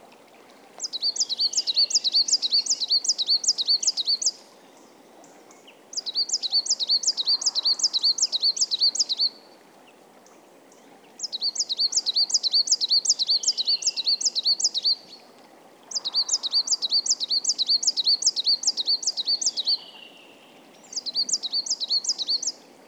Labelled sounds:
Coal Tit (Periparus ater)
- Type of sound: song
- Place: Bäcksjön, Umeå, Västerbottens län, Sweden
- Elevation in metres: 70
- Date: 2017-05-11 08:30